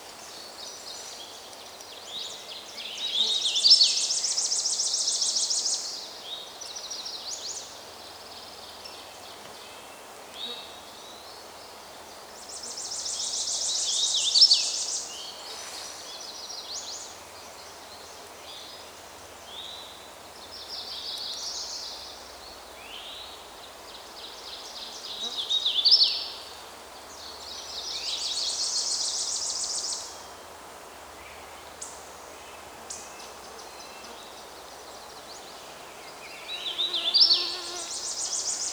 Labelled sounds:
Hooded Warbler (Setophaga citrina)
- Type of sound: song
- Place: Norfolk (near Ungers Corner), Haldimand County, Ontario, Canada
- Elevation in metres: 240
- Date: 2023-05-23 10:00